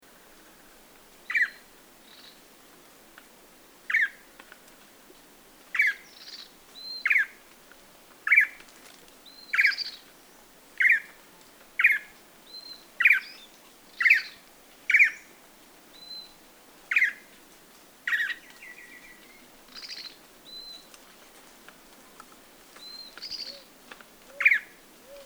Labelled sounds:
Long-billed Wren (Cantorchilus longirostris)
- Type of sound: call
- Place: Maranguape, Ceará, Brazil
- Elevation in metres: 100
- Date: 2016-06-03 09:00
- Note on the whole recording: Glaucidium brasilianum (playback)